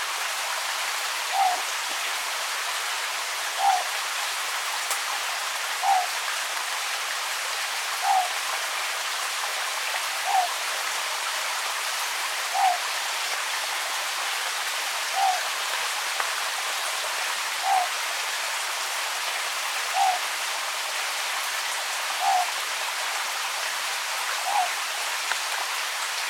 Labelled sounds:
Long-whiskered Owlet (Xenoglaux loweryi)
- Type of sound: song